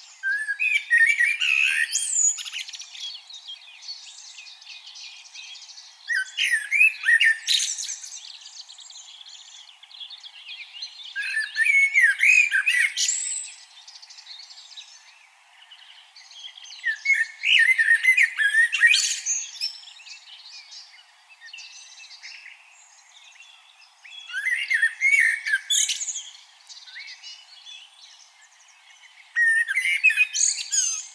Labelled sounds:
Common Blackbird (Turdus merula)
- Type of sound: song